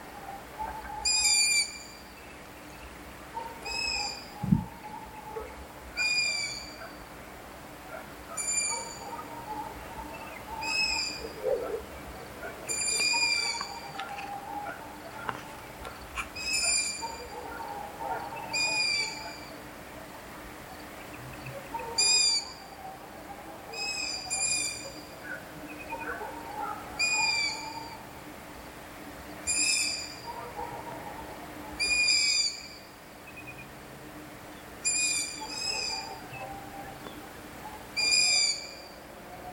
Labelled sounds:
Long-eared Owl (Asio otus)
- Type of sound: begging call